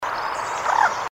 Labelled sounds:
Common Moorhen (Gallinula chloropus)
- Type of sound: call
- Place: Linlithgow Loch, West Lothian, Scotland, United Kingdom
- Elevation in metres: 50
- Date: 2013-05-10 07:30
- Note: Was looking at a pair of coots when I recorded this but it was IDed by Hermann van der Meer as a Common Moorhen and when I compared it to other calls I agree so I've changed it. Another case of looking at one bird while recording and picking up another bird. We never saw moorhen but there was plenty of reeds about for it to hide in